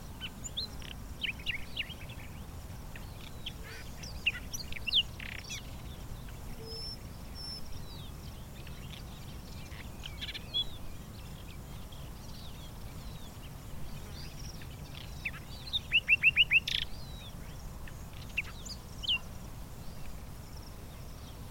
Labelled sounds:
Common Nightingale (Luscinia megarhynchos)
- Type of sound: song